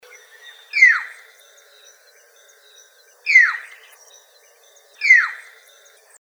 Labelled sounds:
Black-chested Jay (Cyanocorax affinis)
- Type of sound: call
- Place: Finca Getsemani - Garzón, Huila, Colombia
- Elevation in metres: 1500
- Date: 2020-09-13 10:00